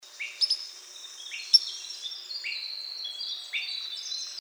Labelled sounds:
Solitary Sandpiper (Tringa solitaria)
- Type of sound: call
- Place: Beaver Lake Recreation Site, Liard Highway Km 10, British Columbia, Canada
- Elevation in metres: 550
- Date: 2014-06-15 06:13
- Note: calls of bird flushing and flying a short distance in a rivulet along the road